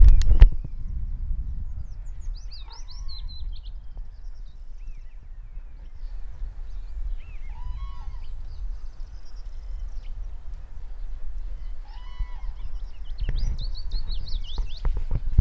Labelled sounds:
Willow Warbler (Phylloscopus trochilus)
- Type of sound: song
- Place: Gmina Osieczna (near Berdychowo), leszczyński, wielkopolskie, Poland
- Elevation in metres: 80
- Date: 2017-04-02 09:00